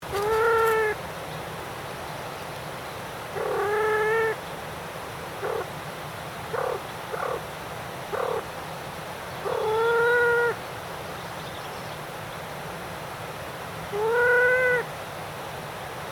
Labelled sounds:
Ruffed Grouse (Bonasa umbellus)
- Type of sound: call
- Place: Lye Creek Campground, Humboldt County, Nevada, United States
- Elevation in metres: 2200
- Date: 2019-07-08 05:30
- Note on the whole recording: About 3m away in dense aspen stand